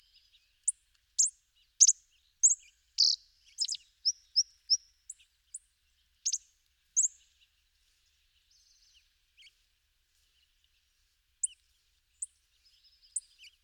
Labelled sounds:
Botteri's Sparrow (Peucaea botterii)
- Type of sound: song
- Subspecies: botterii
- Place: Parque Ecológico de Xochimilco, Mexico
- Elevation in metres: 2200
- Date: 2020-09-10 09:30